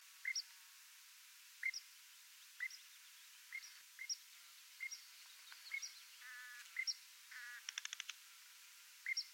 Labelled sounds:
Great Grey Shrike (Lanius excubitor)
- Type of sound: call, song
- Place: Kautokeino, Finnmark, Norway
- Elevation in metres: 320
- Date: 2015-06-13 05:00
- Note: Zoom H6 Telinga stereo PIP